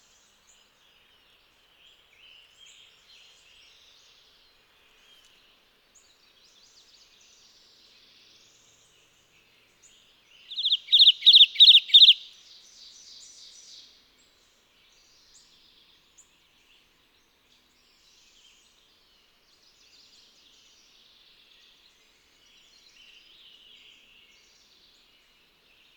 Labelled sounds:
Kentucky Warbler (Geothlypis formosa)
- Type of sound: song